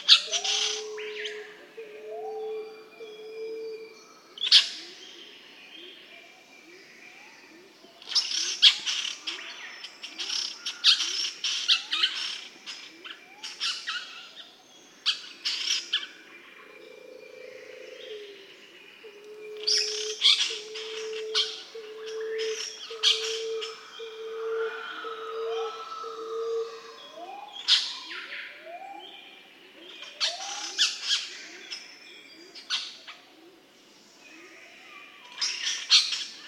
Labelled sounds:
Tooth-billed Bowerbird (Scenopoeetes dentirostris)
- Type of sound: call